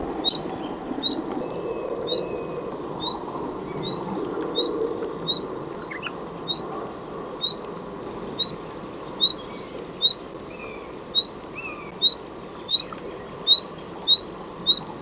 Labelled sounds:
Common Nightingale (Luscinia megarhynchos)
- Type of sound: call
- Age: adult
- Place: Arrondissement de Jonzac (near Coux), Charente-Maritime, Nouvelle-Aquitaine, France
- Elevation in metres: 70
- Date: 2022-04-12 10:00